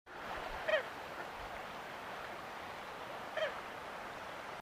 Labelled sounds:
Red-knobbed Coot (Fulica cristata)
- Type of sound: call
- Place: dehesa de abajo, puebla del río, sevilla, andalucía, Spain
- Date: 2015-05-08
- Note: Cerca del lugar donde ha sido grabada esta Fulica Cristata hay un centro llamado la Cañada de los Pájaros donde se asiste a aves heridas y se crían algunas especies en peligro para liberar luego individuos y reforzar las poblaciones naturales. Uno de estos casos es la focha aquí mencionada. Prácticamente todos los ejemplares encontrados en la Dehesa de Abajo proceden de sueltas realizadas por parte de la cañada de los pájaros. El lugar consiste en una gran laguna rodeada de una zona esteparia, un acebuchal y un pinar